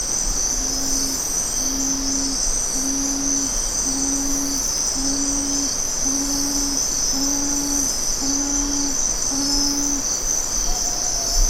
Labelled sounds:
Papuan Frogmouth (Podargus papuensis)
- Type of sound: call
- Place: WagaWaga Village, Ulumani Treetops Lodge, Milne Bay Province, Papua New Guinea
- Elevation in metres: 150
- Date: 2009-03-06